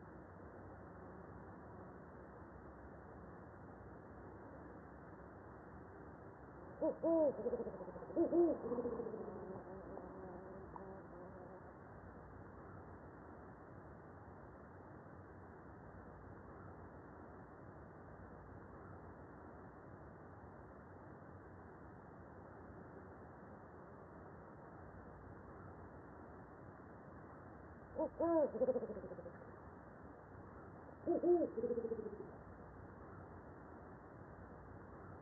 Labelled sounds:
Lesser Horned Owl (Bubo magellanicus)
- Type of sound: song